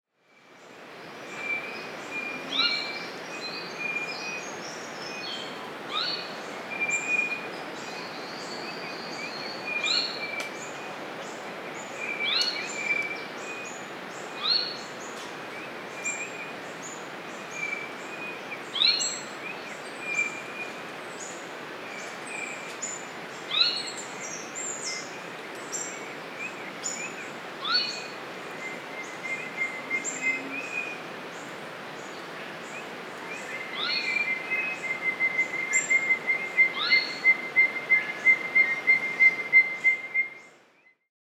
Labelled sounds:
Blue-capped Ifrit (Ifrita kowaldi)
- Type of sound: call
- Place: near Kumul Lodge, Enga province, Papua New Guinea
- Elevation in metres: 2600
- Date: 2012-09-19 08:00